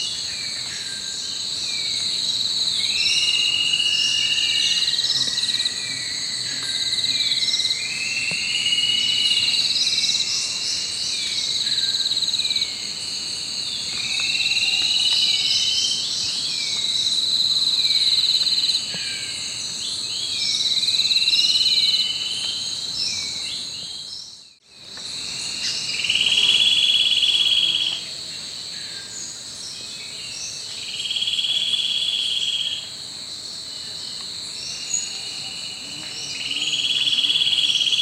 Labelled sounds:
Trilling Gnatwren (Ramphocaenus melanurus)
- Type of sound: song